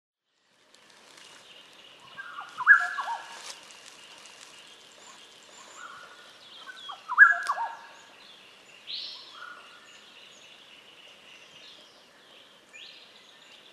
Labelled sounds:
Black-headed Oriole (Oriolus larvatus)
- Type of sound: song
- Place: Xumeni Forest, Kwazulu-Natal, South Africa
- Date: 2014-10-30 10:00